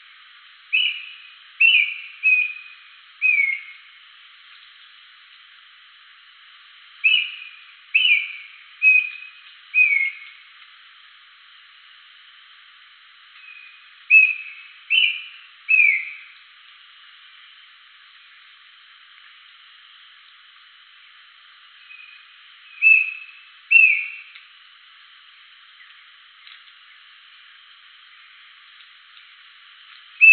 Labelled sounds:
Chestnut-backed Antbird (Poliocrania exsul)
- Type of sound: song